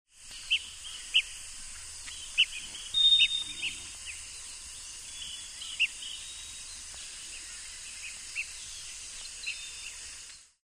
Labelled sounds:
Rosy Bee-eater (Merops malimbicus)